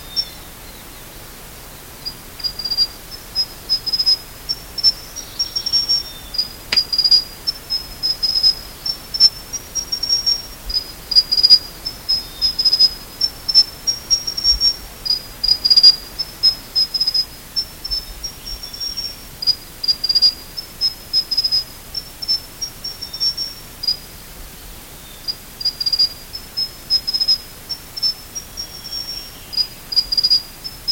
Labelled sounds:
Spotted Elachura (Elachura formosa)
- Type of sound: song